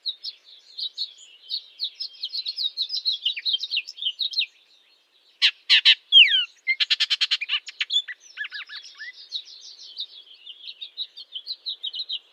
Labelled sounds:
Bullock's Oriole (Icterus bullockii)